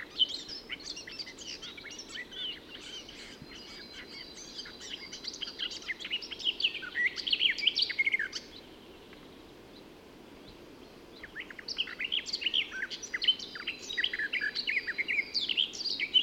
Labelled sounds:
Garden Warbler (Sylvia borin)
- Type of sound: song